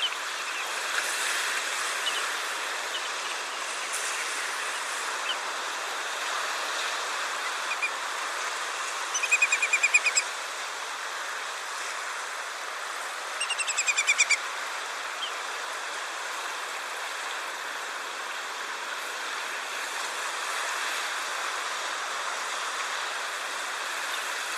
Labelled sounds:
Eurasian Whimbrel (Numenius phaeopus)
- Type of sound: call